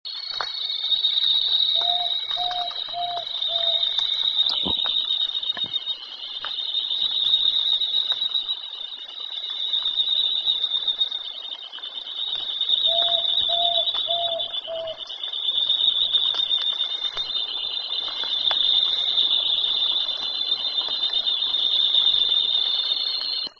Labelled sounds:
Bare-shanked Screech Owl (Megascops clarkii)
- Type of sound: song
- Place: Monte Verde Cloud Forest Reserve, Costa Rica
- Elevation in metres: 1250
- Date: 1996-03-30 21:30